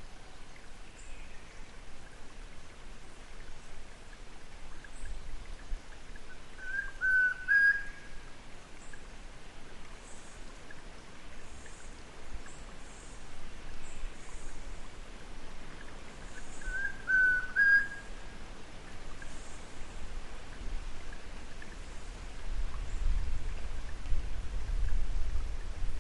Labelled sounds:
Chestnut-crowned Antpitta (Grallaria ruficapilla)
- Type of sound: song